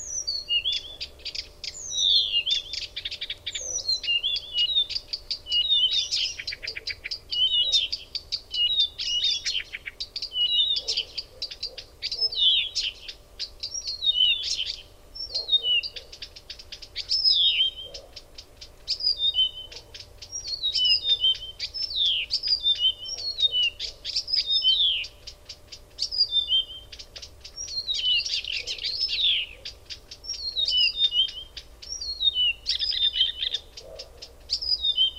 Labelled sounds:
Blyth's Reed Warbler (Acrocephalus dumetorum)